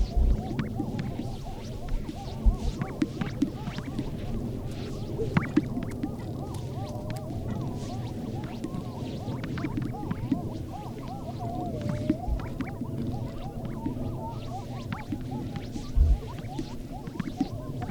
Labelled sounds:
Sage Grouse (Centrocercus urophasianus)